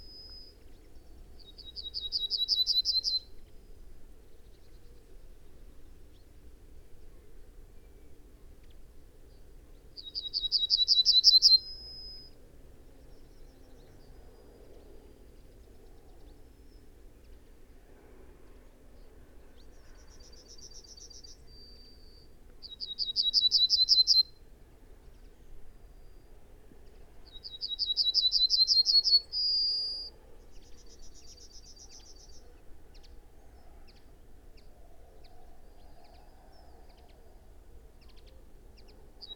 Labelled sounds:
Yellowhammer (Emberiza citrinella)
- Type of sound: song
- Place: Ryedale District (near West Lutton), North Yorkshire, England, United Kingdom
- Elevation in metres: 90
- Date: 2017-08-03 06:58